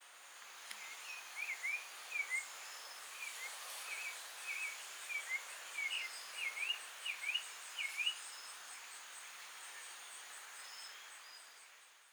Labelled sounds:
African Thrush (Turdus pelios)
- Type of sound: song
- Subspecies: chiguancoides
- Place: Libassa Ecolodge, Margibi, Liberia
- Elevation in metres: 10
- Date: 2015-06-13 18:00